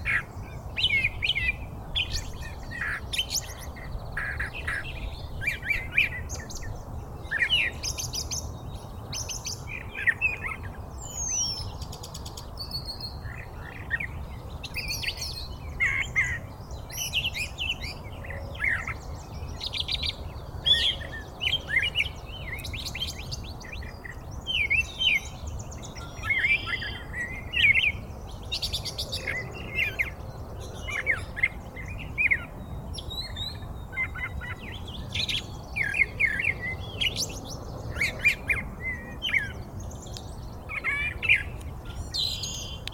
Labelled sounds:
Brown Thrasher (Toxostoma rufum)
- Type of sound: song